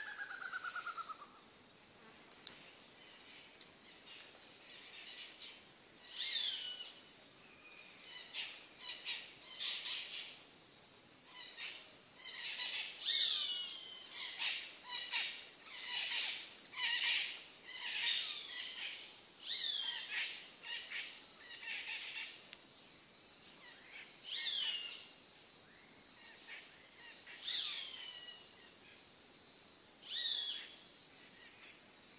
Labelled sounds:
Roadside Hawk (Rupornis magnirostris)
- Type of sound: call